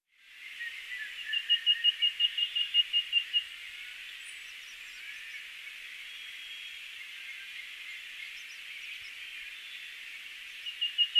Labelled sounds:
Rufous-breasted Antpitta (Grallaricula leymebambae)
- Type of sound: song
- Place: Carpish Tunnel, Huánuco, Peru
- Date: 2008-07-31 08:30
- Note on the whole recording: ID certainty 100%. (Archiv. tape 534 side A track 102 seq. A)